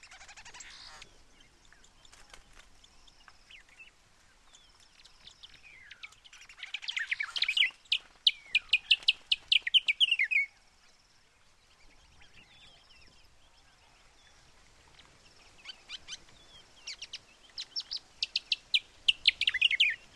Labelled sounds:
Moustached Grass Warbler (Melocichla mentalis)
- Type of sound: song